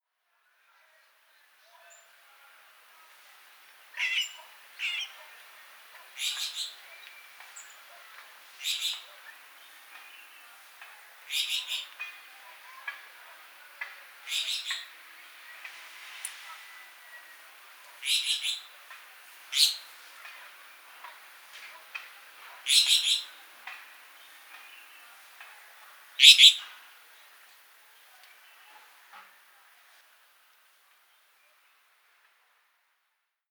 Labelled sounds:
Yellow-billed Shrike (Corvinella corvina)
- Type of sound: alarm call
- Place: Bissau, Bissau, Guinea-Bissau
- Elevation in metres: 30
- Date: 2020-01-23 09:14